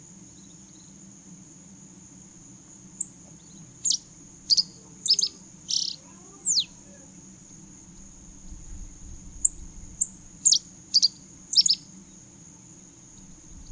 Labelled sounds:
Botteri's Sparrow (Peucaea botterii)
- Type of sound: song